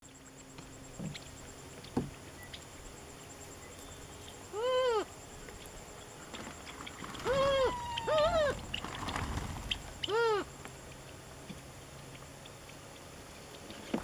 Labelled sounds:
Purple Gallinule (Porphyrio martinica)
- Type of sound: call
- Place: El Tránsito, San Miguel, El Salvador
- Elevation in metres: 30
- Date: 2014-04-25 10:00